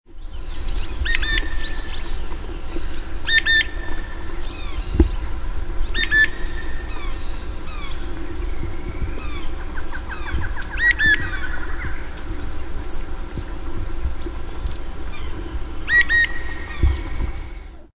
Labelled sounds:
Pied Plover (Hoploxypterus cayanus)
- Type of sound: call
- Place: Rio Heath, opposite Pto. Juliaca, Bolivia
- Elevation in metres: 200
- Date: 2011-06-06 6:55
- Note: Single bird standing on beach